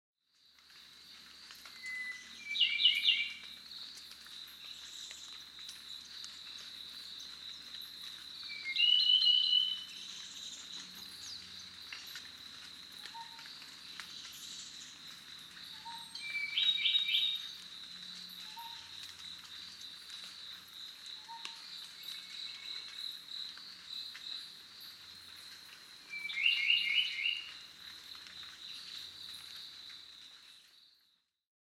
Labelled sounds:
Ryukyu Robin (Larvivora komadori)
- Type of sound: song
- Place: Amami National forest, north part of Amami, Japan
- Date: 2015-05-29 17:30